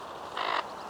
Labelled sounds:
Tufted Duck (Aythya fuligula)
- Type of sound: flight call
- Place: Freneuse, Yvelines, Île-de-France, France
- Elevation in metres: 10
- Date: 2019-02-02 09:00